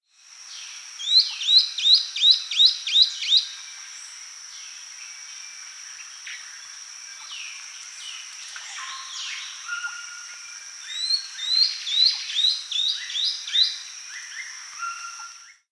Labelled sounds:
Plain-throated Antwren (Isleria hauxwelli)
- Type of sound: song
- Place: Pantiacolla Lodge, Madre de Dios, Peru
- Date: 2009-07-27 09:30
- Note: ID certainty 100%. (Archiv. tape 545 side A track 63 seq. A)